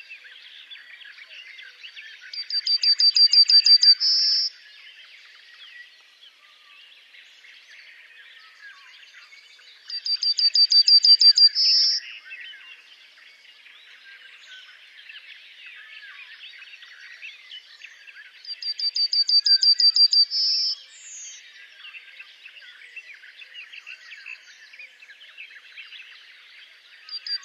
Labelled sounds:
Yellowhammer (Emberiza citrinella)
- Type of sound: song